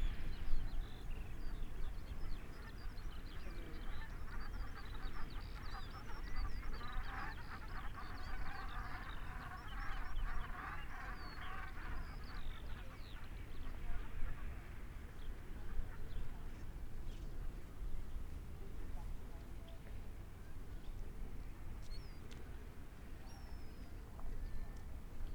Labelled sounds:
Brant Goose (Branta bernicla)